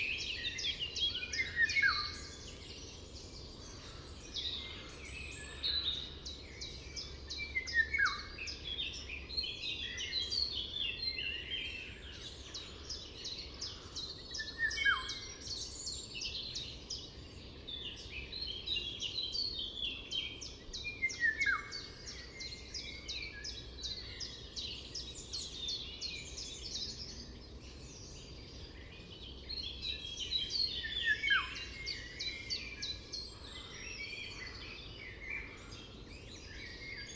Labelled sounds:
Eurasian Golden Oriole (Oriolus oriolus)
- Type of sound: song
- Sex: male
- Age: adult
- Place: Le Havre, Seine-Maritime, Normandie, France
- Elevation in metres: 90
- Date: 2021-05-07 12:30
- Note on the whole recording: Dodotronic parabolic stereo mic (2X aom5024) + Tascam Dr05x